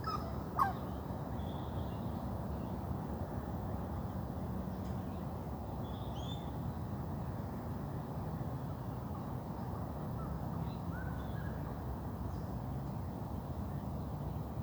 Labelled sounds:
Silver-backed Butcherbird (Cracticus argenteus)